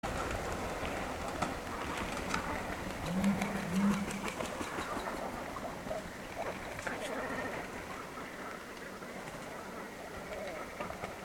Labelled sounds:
Eurasian Bittern (Botaurus stellaris)
- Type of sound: call, wing noise in flight
- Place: Damchik, Kamyzyaksky District, Astrakhan Oblast, Russian Federation
- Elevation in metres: -20
- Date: 2021-09-28 23:00